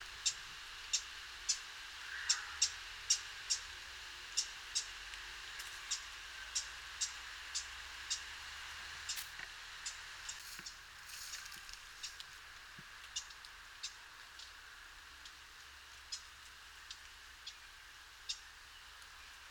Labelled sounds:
Wilson's Warbler (Cardellina pusilla)
- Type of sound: call
- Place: Benito Juarez, Xalapa, Veracruz, Mexico
- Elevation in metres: 1400
- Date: 2021-01-15 16:30